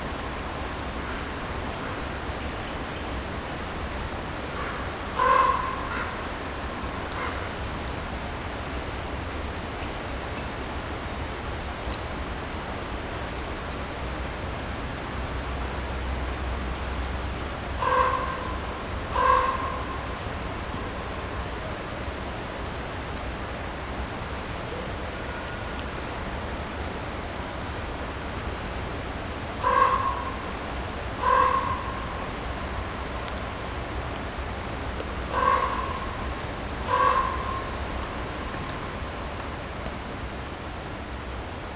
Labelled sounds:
Northern Raven (Corvus corax)
- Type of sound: flight call